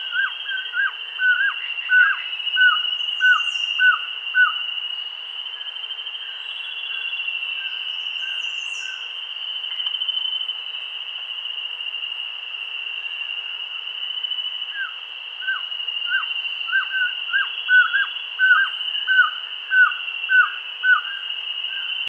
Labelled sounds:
Masked Trogon (Trogon personatus)
- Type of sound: song